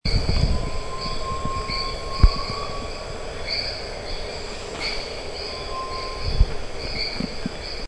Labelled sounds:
White-throated Tinamou (Tinamus guttatus)
- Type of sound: song
- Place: Tucuruí dam, right margin of the lake, state of Pará, Brazil
- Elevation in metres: 70
- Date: 2006-11-25 06:40